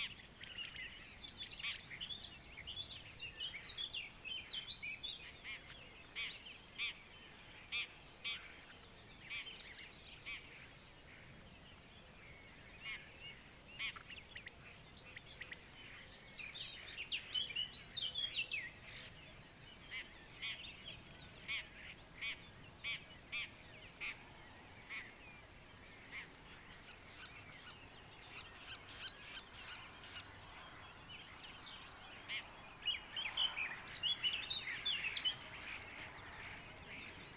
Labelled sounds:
Red-backed Shrike (Lanius collurio)
- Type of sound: call